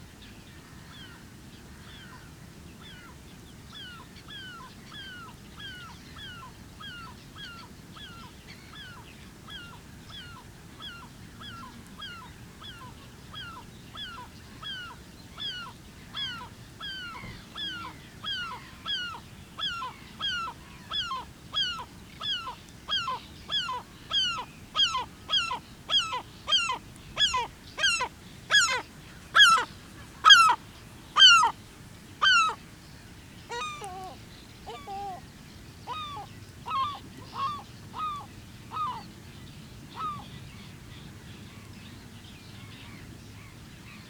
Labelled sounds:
European Herring Gull (Larus argentatus)
- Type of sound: flight call, nocturnal flight call
- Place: Saint-Joachim, Loire-Atlantique, Pays de la Loire, France
- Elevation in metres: 0
- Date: 2019-06-09 01:00